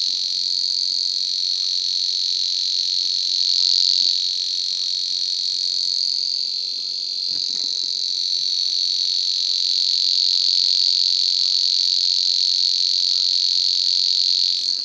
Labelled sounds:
Savi's Warbler (Locustella luscinioides)